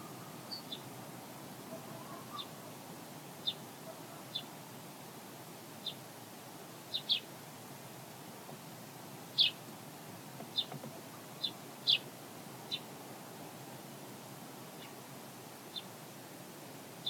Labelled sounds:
Eurasian Tree Sparrow (Passer montanus)
- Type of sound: call